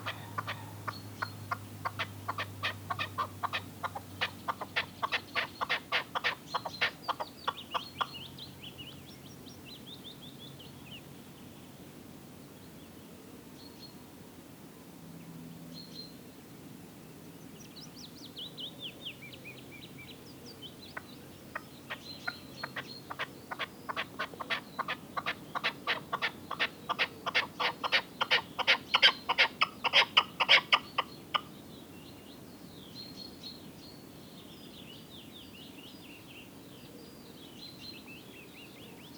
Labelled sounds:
Red-legged Partridge (Alectoris rufa)
- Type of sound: song